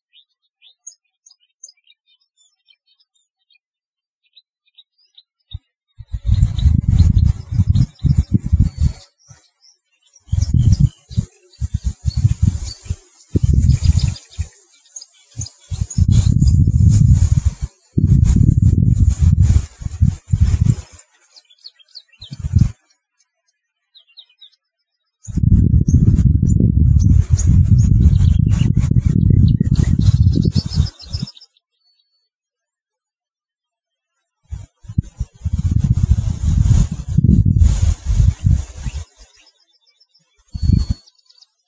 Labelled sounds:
Blyth's Reed Warbler (Acrocephalus dumetorum)
- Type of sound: song